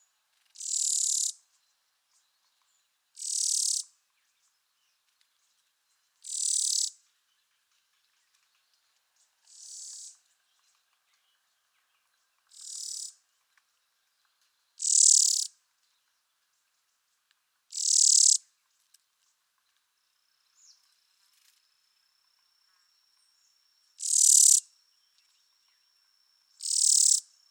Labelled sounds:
Crescent-chested Warbler (Oreothlypis superciliosa)
- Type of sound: song